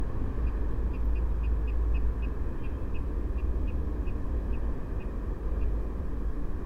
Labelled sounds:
Water Rail (Rallus aquaticus)
- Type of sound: nocturnal flight call
- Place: Leno, Provincia di Brescia, Lombardia, Italy
- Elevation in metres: 70
- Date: 2024-04-13 01:00